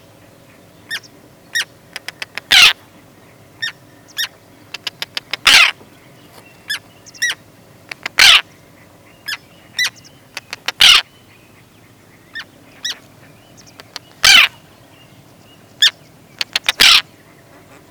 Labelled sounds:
Common Tern (Sterna hirundo)